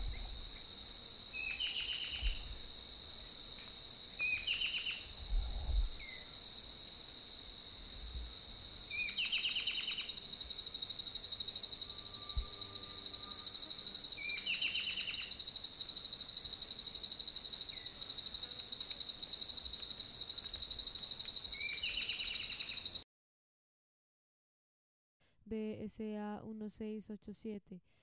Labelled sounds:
Imeri Warbling Antbird (Hypocnemis flavescens)